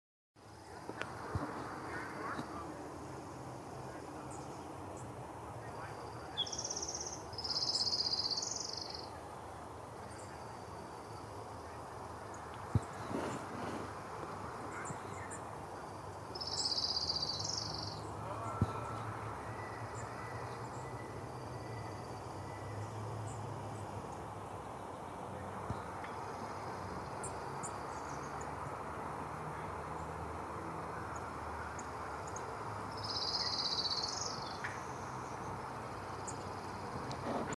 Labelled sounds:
Orange-crowned Warbler (Leiothlypis celata)
- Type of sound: song
- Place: Vancouver Island (near Victoria), Capital, British Columbia, Canada
- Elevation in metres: 30
- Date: 2021-06-19 12:30